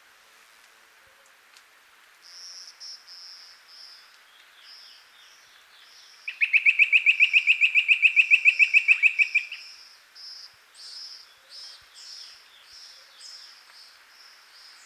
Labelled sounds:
Point-tailed Palmcreeper (Berlepschia rikeri)
- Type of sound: song